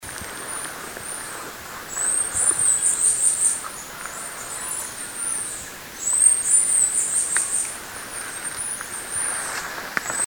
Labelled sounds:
Bananaquit (Coereba flaveola)
- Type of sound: song
- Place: Reserva Natural Los Portales, Gachantivá, Boyacá, Colombia
- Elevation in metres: 2600
- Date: 2018-01-15 07:14